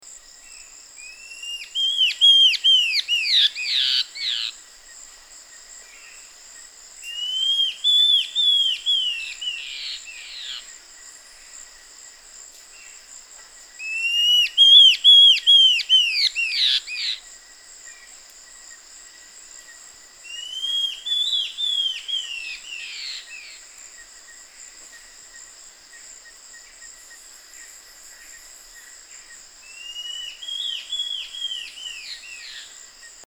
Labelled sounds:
Chestnut-crested Antbird (Rhegmatorhina cristata)
- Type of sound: song
- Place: Mitu, Vaupes, Colombia
- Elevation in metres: 190
- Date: 2011-06-12 14:50
- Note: in response to playback; song from a pair of birds away from an antswarm